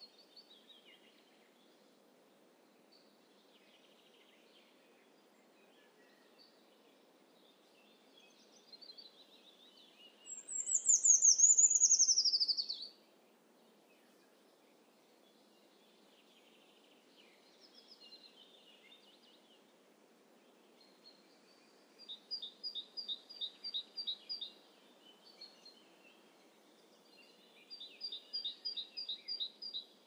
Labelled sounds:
Eurasian Treecreeper (Certhia familiaris)
- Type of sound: song